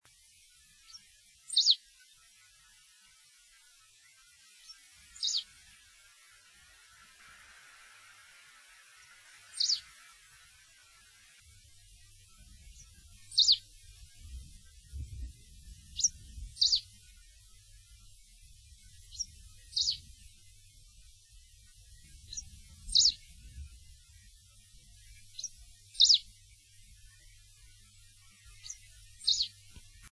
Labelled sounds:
Serra Finch (Embernagra longicauda)
- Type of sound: call, song
- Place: Chapada do Catuné, Minas gerais, Brasil, Brazil
- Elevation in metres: 1100
- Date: 2001-12-27 11:30
- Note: One bird singing